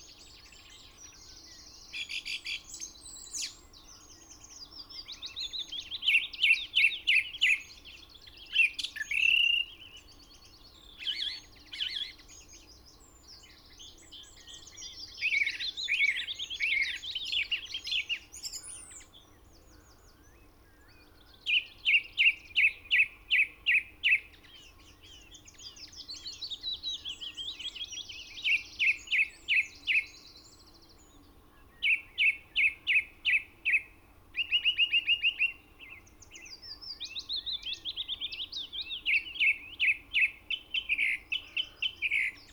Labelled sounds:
Song Thrush (Turdus philomelos)
- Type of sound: song